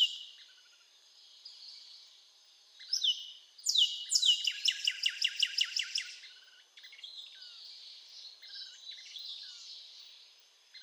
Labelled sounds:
Northern Cardinal (Cardinalis cardinalis)
- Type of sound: song